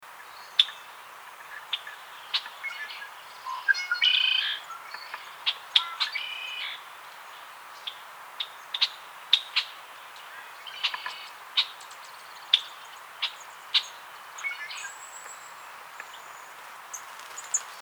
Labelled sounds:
Red-winged Blackbird (Agelaius phoeniceus)
- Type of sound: song
- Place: Moose Visitor Center, Jackson Co., Colorado, United States
- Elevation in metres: 2800
- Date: 2015-04-24 17:00